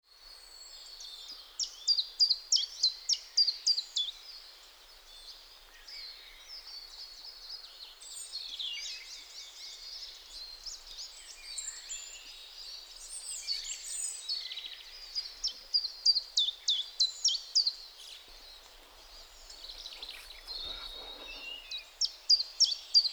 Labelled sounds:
Common Chiffchaff (Phylloscopus collybita)
- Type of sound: song
- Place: Gmina Lipowiec Kościelny, mławski, mazowieckie, Poland
- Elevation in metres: 170
- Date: 2017-04-02 12:30